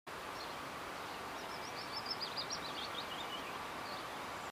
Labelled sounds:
Willow Warbler (Phylloscopus trochilus)
- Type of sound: song
- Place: corredor del guadaíra, sevilla, andalucía, Spain
- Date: 2015-09-20